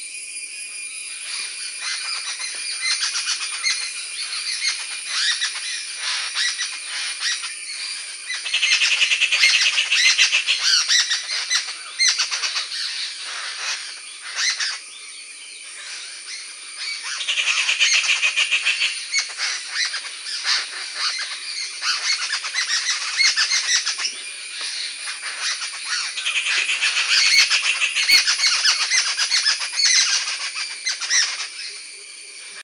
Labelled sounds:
Jungle Babbler (Argya striata)
- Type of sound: call